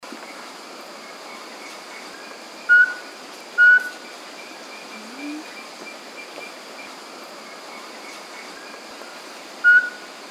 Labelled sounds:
Mountain Scops Owl (Otus spilocephalus)
- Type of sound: song
- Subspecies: hambroecki
- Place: Kwanghua (nr Fireflies), Zhuqi Township, Chiayi County, Taiwan
- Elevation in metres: 1200
- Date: 2014-05-02 20:30